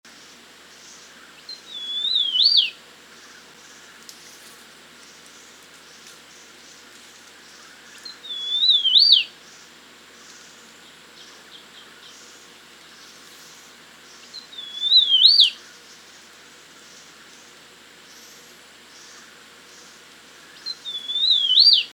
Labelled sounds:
Sunda Bush Warbler (Horornis vulcanius)
- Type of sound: song
- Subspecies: oreophilus
- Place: Kinabalu - Waterfall viewpoint, Malaysia
- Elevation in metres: 1900
- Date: 2023-08-11 08:47